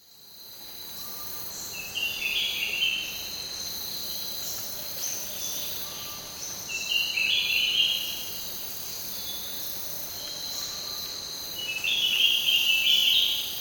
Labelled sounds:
Spectacled Bulbul (Ixodia erythropthalmos)
- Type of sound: song
- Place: Kubah National Park, waterfall trail, Sarawak, Malaysia
- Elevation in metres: 340
- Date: 2012-11-08 09:00